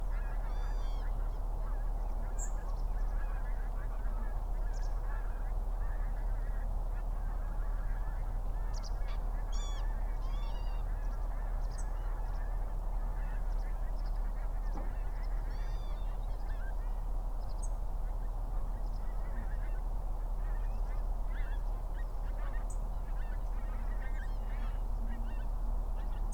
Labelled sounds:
Pink-footed Goose (Anser brachyrhynchus)
- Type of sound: flight call
- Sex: female, male
- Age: adult, juvenile
- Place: Calderdale (near Ripponden), West Yorkshire, England, United Kingdom
- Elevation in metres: 300
- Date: 2022-10-13 08:53
- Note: In addition to the Pink-footed Geese, there are calls of Northern Lapwing and Alba Wagtail plus one other species that resembles Hawfinch but I am really unsure so any suggestions would be very welcome